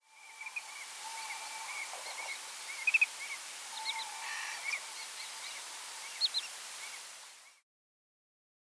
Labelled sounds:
Ruddy Turnstone (Arenaria interpres)
- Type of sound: call
- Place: Robertsfors Ö, Robertsfors Municipality, Västerbottens län, Sweden
- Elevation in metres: 0
- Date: 2021-07-14 06:00